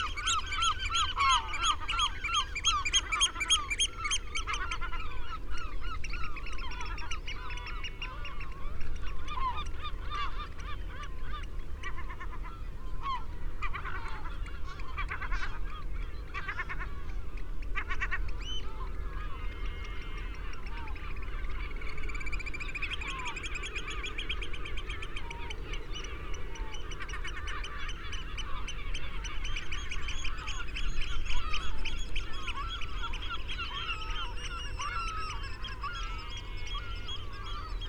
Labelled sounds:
Eurasian Oystercatcher (Haematopus ostralegus)